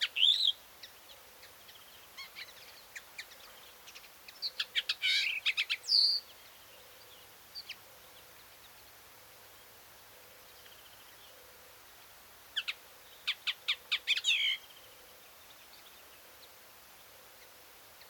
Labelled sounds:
Common Linnet (Linaria cannabina)
- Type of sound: song